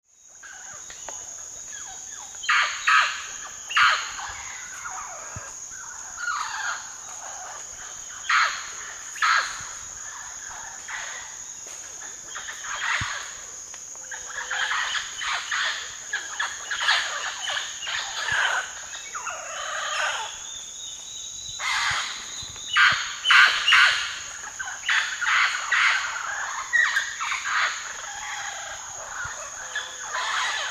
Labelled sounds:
Kawall's Amazon (Amazona kawalli)
- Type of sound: call
- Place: Tupana lodge, Amazonas, Brazil
- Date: 2009-07-12 06:30